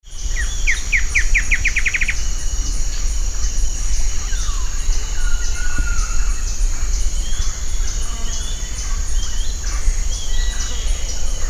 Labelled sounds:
Dugand's Antwren (Herpsilochmus dugandi)
- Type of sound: song
- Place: ACTS, Loreto, Peru
- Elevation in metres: 100
- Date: 2008-12-27 5:45